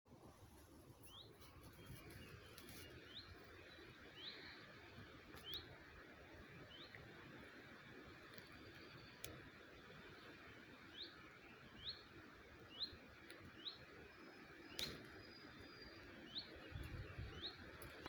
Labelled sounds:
Common Chiffchaff (Phylloscopus collybita)
- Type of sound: call
- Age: adult
- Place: Arrondissement de Chartres (near Saint-Prest), Eure-et-Loir, Centre-Val de Loire, France
- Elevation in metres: 150
- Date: 2021-04-06 13:12